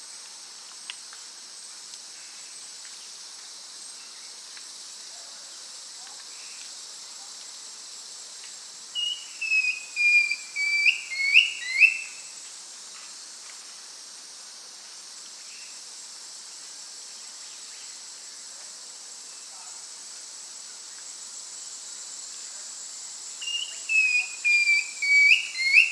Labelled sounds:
Long-tailed Woodcreeper (Deconychura longicauda)
- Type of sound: song